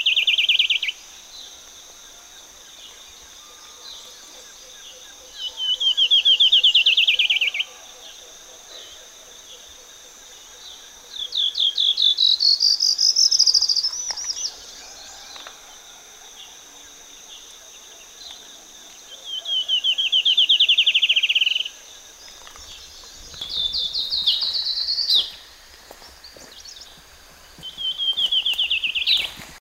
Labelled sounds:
Stripe-throated Jery (Neomixis striatigula)
- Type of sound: song